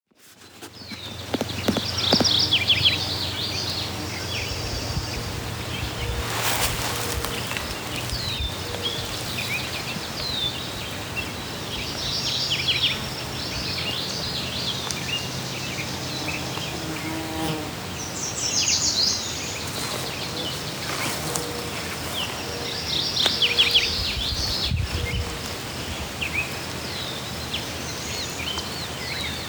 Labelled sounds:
Mourning Warbler (Geothlypis philadelphia)
- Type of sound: song
- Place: George W Mead SWA - west, Marathon County, Wisconsin, United States
- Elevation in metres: 340
- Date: 2023-06-22 10:30